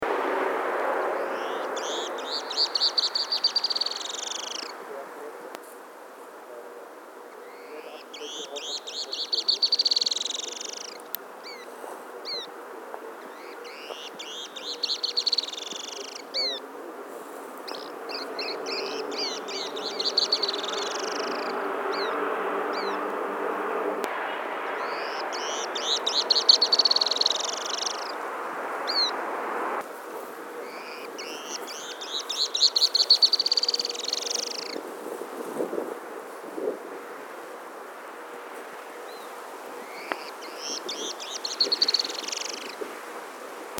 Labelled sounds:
Junin Canastero (Asthenes virgata)
- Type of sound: song
- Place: Huarochirí, Junín, Peru
- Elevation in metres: 4700
- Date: 2013-10-07 14:16
- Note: Loads of cars and trucks, intervals shortened. Heartbreaking to see the enormous deterioration of the general area here compared to a decade ago when we first visited the pass here, saddening really. Highpass 400Hz, volume up, intervals shorter